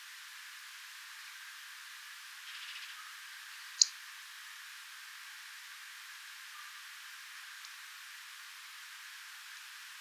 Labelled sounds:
Corn Bunting (Emberiza calandra)
- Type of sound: flight call, nocturnal flight call
- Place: Aljarafe (near Sanlúcar la Mayor), Sevilla, Andalucía, Spain
- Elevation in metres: 140
- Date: 2023-03-21 03:00
- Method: in the hand